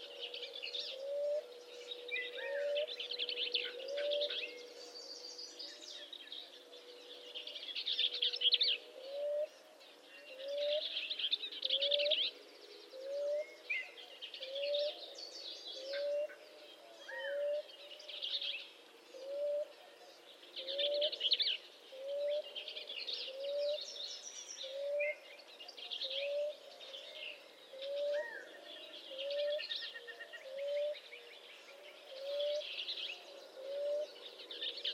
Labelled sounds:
Common Ground Dove (Columbina passerina)
- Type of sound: song